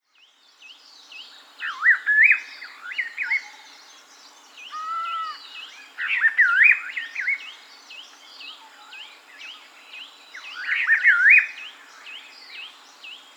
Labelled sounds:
Silver-eared Laughingthrush (Trochalopteron melanostigma)
- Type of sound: song
- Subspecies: melanostigma
- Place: KM34.5 Ridge Fork, Doi Inthanon National Park, Thailand
- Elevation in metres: 1600
- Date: 2021-03-25 08:06